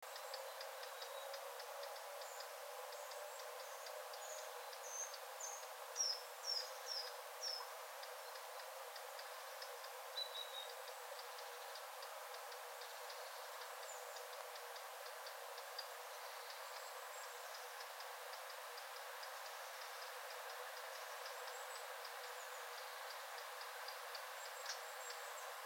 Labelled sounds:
Eurasian Blackcap (Sylvia atricapilla)
- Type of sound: alarm call
- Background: Great Tit (Parus major)
- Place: Bobingen / Schwettinger -in Bayern, Germany
- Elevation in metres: 516
- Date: 2018-09-05